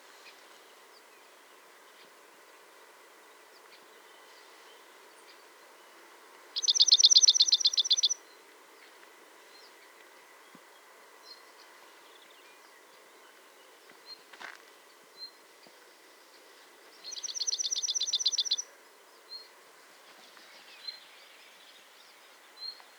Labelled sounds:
Cirl Bunting (Emberiza cirlus)
- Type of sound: song